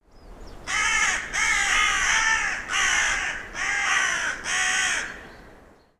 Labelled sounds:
Carrion Crow (Corvus corone)
- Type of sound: call
- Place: Salvezines, Aude, Occitanie, France
- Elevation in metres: 1100
- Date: 2021-02-21 09:45